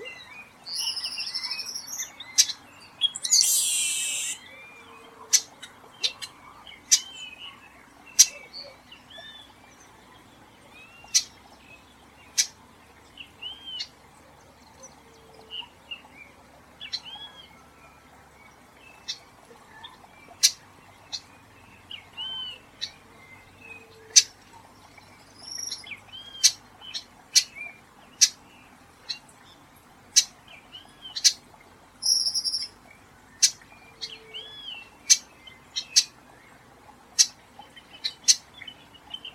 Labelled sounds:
Chestnut-capped Blackbird (Chrysomus ruficapillus)